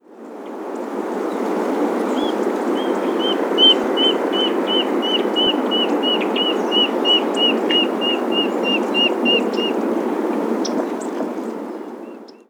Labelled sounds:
Wrentit (Chamaea fasciata)
- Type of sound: song
- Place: Los Osos, Montana de Oro Campground, San Luis Obispo County, California, United States
- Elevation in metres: 20
- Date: 2020-11-14 11:33
- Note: I'm guessing this is an immature male. The note type seems closer to the male's pips than the female's chirps. The adult male's song accelerates in rhythm, unlike this one. BUT I'm not sure that this reasoning is diagnostic. (Sennheiser ME62 omni mic, 24 inch Roché parabola, Marantz PMD 661)